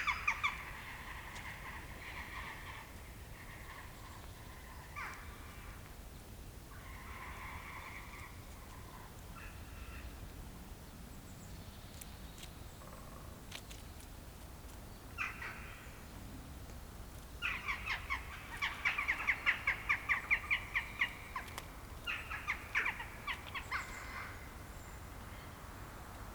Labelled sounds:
Western Jackdaw (Coloeus monedula)
- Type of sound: call